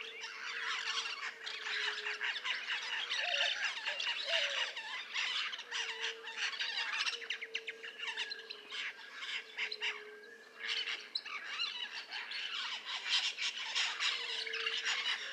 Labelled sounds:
White-fronted Amazon (Amazona albifrons)
- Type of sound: call